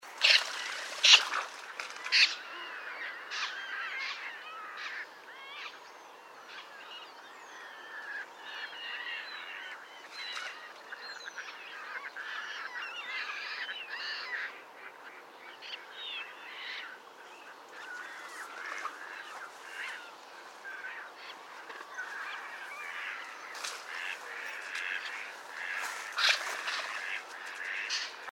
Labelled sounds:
Common Snipe (Gallinago gallinago)
- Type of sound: flight call
- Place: Estany d'Ivars-Vilasana, El Pla d'Urgell, Catalunya, Spain
- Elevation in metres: 240
- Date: 2018-11-10 08:30
- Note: Two birds flushed at the start and another individual at 0:26